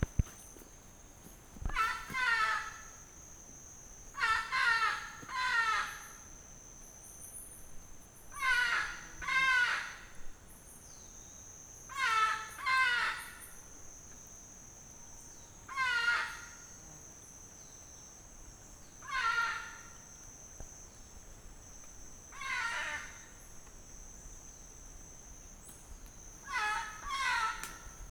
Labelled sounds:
Red-throated Caracara (Ibycter americanus)
- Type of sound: song
- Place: Nuevo mundo - Orito, Putumayo, Colombia
- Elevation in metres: 1000
- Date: 2016-03-02 12:33